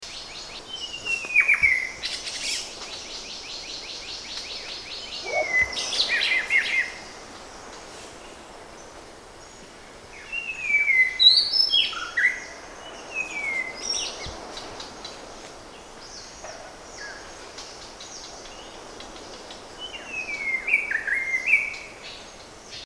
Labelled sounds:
White-vented Shama (Copsychus niger)
- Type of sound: song
- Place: Palawan; St. Paul's Park, Philippines
- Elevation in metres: 5
- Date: 2010-04-22